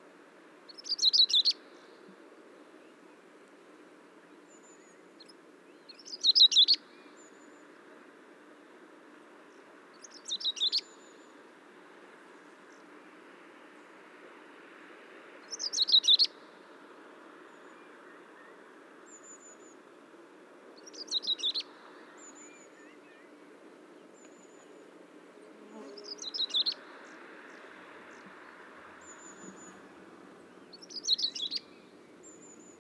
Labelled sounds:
Long-tailed Rosefinch (Carpodacus sibiricus)
- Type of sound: song